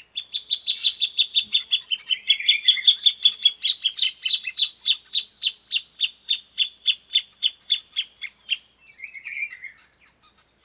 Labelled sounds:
Plain Thornbird (Phacellodomus inornatus)
- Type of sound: song